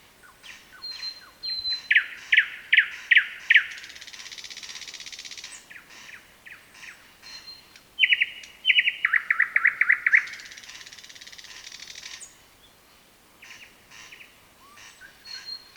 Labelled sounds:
Thrush Nightingale (Luscinia luscinia)
- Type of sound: song